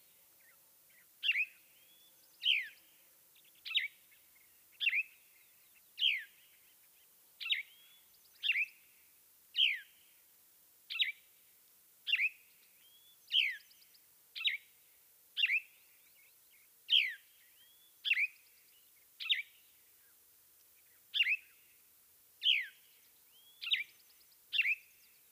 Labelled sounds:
Grey Vireo (Vireo vicinior)
- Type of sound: song